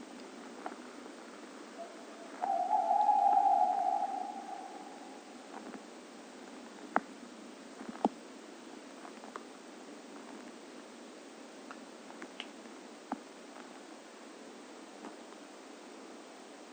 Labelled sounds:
Tawny Owl (Strix aluco)
- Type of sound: call